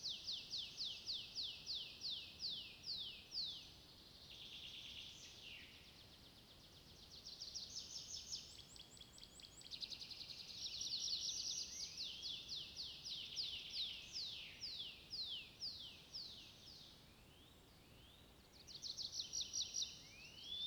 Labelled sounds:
Tree Pipit (Anthus trivialis)
- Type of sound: song